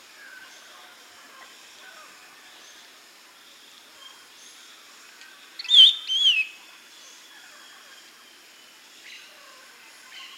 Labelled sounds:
Ringed Antpipit (Corythopis torquatus)
- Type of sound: song